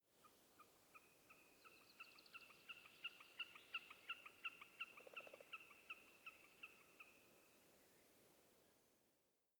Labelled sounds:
Common Snipe (Gallinago gallinago)
- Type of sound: song
- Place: Väänikvere, Tartu Parish, Tartu maakond, Estonia
- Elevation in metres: 60
- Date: 2019-04-10 10:30